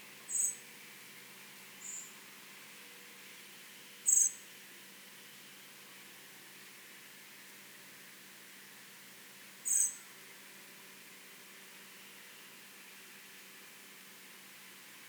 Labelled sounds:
Common Blackbird (Turdus merula)